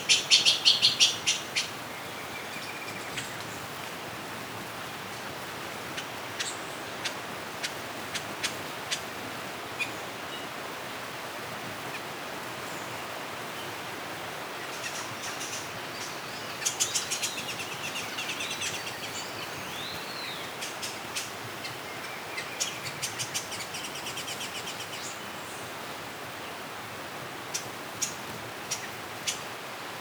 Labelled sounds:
Red-crowned Ant Tanager (Habia rubica)
- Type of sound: call, song
- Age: adult, juvenile
- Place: Miracatu, São Paulo, Brazil
- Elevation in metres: 50
- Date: 2023-10-14 07:00